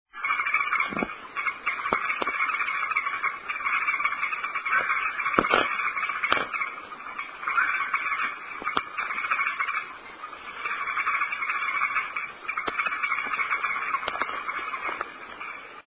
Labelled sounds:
Black-crowned Night Heron (Nycticorax nycticorax)
- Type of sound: song
- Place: Palo Verde National Park, Bagaces, Guanacaste, Costa Rica
- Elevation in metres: 10
- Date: 2008-12-10 08:00